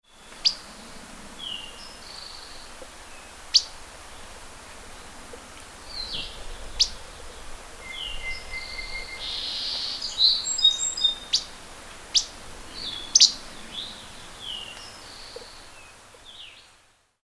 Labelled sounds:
Least Flycatcher (Empidonax minimus)
- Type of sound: chamado
- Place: Pisgah NF - Max Patch Mountain, United States
- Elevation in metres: 1400
- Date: 2019-04-23 12:20